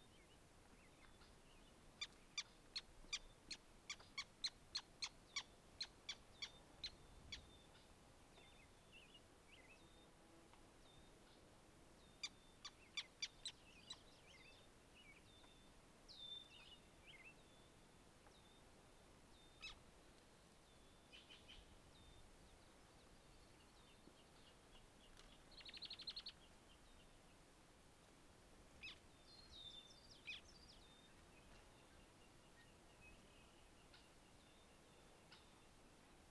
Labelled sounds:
Black Tern (Chlidonias niger)
- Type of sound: call